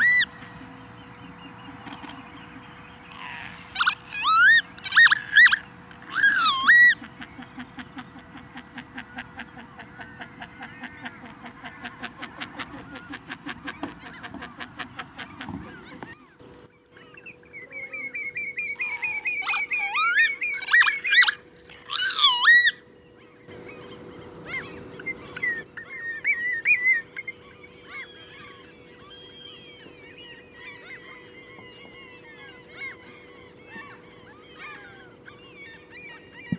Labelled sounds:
Northern Lapwing (Vanellus vanellus)